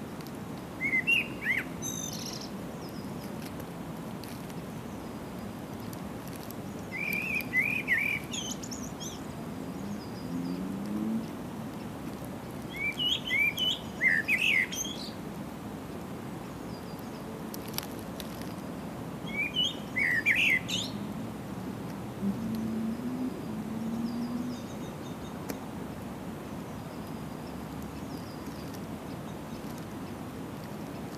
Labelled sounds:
Common Blackbird (Turdus merula)
- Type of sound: song